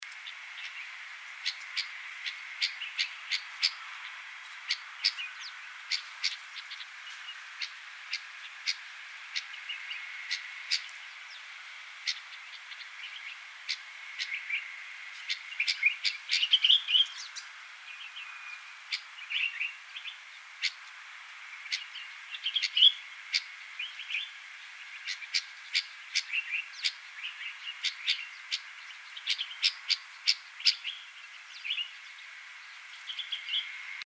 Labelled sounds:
White-spectacled Bulbul (Pycnonotus xanthopygos)
- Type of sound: call, song
- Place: International Birding and Research Centre Eilat (IBRCE), Israel
- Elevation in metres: 10
- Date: 2023-01-10 09:30